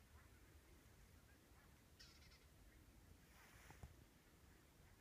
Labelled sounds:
Lesser Whitethroat (Curruca curruca)
- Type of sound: rattle
- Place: Mandø, Nationalpark Vadehavet (near Ribe), Esbjerg Municipality, Region Syddanmark, Denmark
- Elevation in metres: 0
- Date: 2014-10-05 16:00